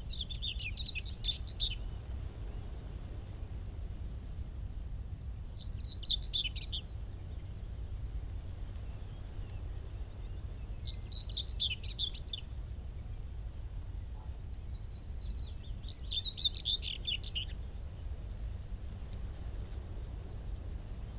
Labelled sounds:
Common Whitethroat (Curruca communis)